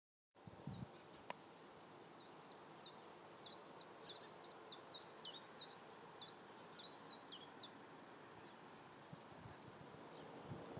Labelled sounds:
Common Chiffchaff (Phylloscopus collybita)
- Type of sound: song
- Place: Al Jahra, Kuwait
- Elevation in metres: 240
- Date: 2014-12-20 10:30